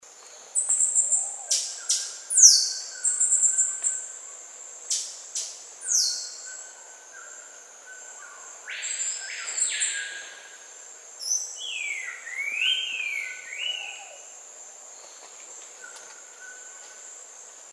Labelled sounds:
Red-and-black Grosbeak (Periporphyrus erythromelas)
- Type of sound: call, song
- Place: Iwokrama Forest, Guyana
- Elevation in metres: 40
- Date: 2006-11-23 08:38
- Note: Response to playback. There was a pair, and I think the female gave this call. There is a song at 11.2s